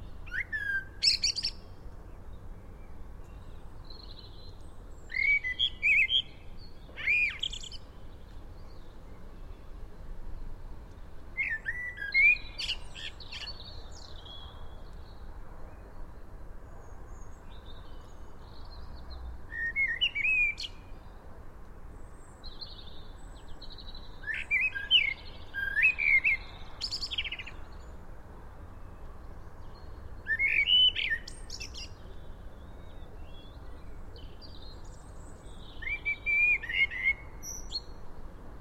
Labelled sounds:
Common Blackbird (Turdus merula)
- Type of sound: song